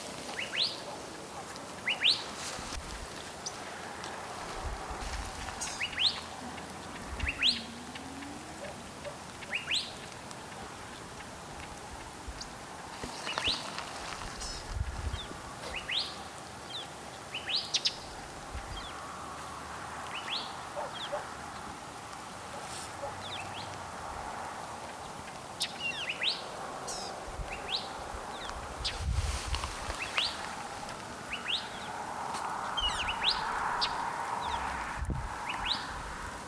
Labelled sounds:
Curve-billed Thrasher (Toxostoma curvirostre)
- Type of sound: call
- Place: Saguaro NP - east, Pima Cty, Arizona, United States
- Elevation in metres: 900
- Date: 2018-10-12 10:17
- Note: natural vocalization, 2 -note call